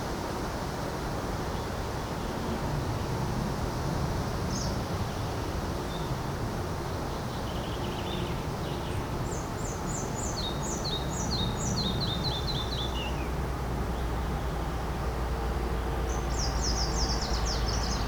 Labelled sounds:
Red-breasted Flycatcher (Ficedula parva)
- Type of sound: song